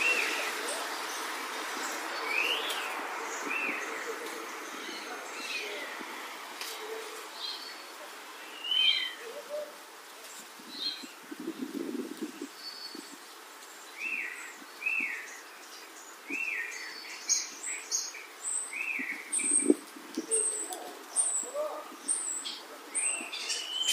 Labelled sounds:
Common Starling (Sturnus vulgaris)